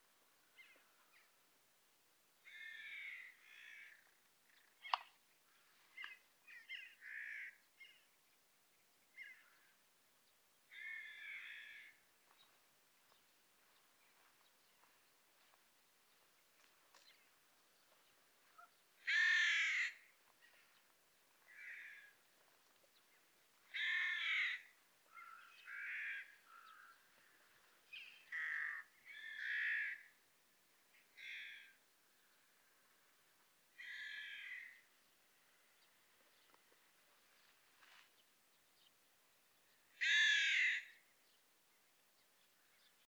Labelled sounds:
Rook (Corvus frugilegus)
- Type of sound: call